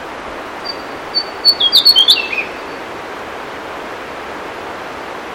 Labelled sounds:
Javan Tesia (Tesia superciliaris)
- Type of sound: song
- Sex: male
- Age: adult
- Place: Gunung Gede National Park, Java, Indonesia
- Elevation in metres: 1800
- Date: 2016-04-06 10:30